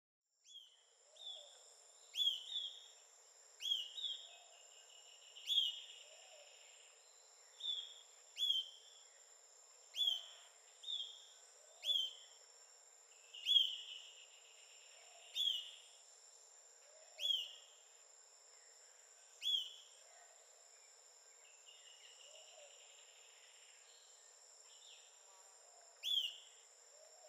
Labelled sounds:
Grey-crowned Flatbill (Tolmomyias poliocephalus)
- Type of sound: call
- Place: Montagne de Kaw - Roura, French Guiana
- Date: 2010-06-26 08:11